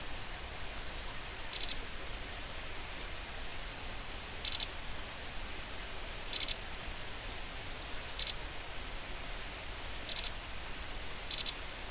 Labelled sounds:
Sharp-tailed Streamcreeper (Lochmias nematura)
- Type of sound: call
- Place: Aparados da Serra, Rio Grande do Sul, Brazil
- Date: 2005-08-06 08:15
- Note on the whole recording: ID certainty 100%. (Archiv. tape 381 side A track 28 seq. A)